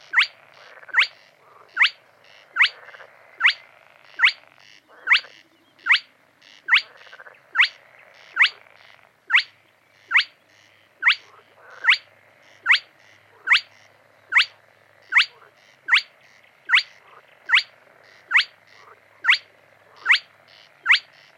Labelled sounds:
Spotted Crake (Porzana porzana)
- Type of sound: song